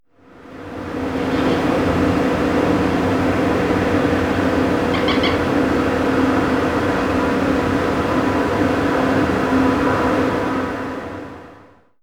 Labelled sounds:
Common Moorhen (Gallinula chloropus)
- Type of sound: flight call, nocturnal flight call
- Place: Castelnau-le-Lez, Hérault, Occitanie, France
- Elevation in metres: 40
- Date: 2020-04-01 22:30